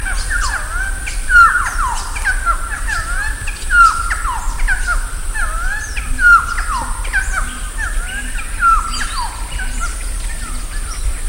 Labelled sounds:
New Guinea Friarbird (Philemon novaeguineae)
- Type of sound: song
- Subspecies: novaeguineae
- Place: Amamapare, Freeport, Papua, Indonesia
- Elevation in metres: 10
- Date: 1997-02-12 10:31